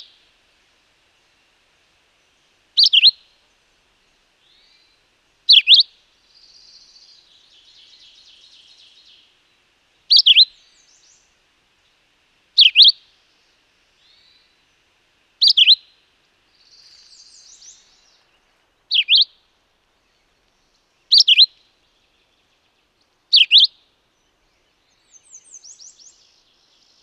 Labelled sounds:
Philadelphia Vireo (Vireo philadelphicus)
- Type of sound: song